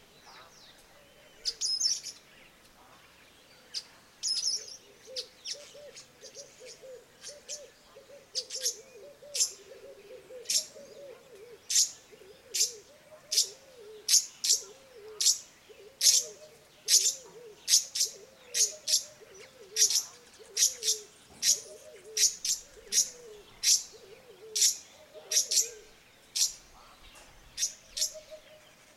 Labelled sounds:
Black-winged Lovebird (Agapornis taranta)